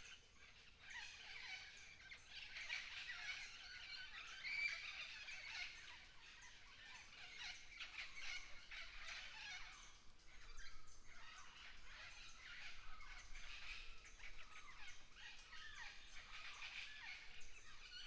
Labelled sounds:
Scaly-naped Amazon (Amazona mercenarius)
- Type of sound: call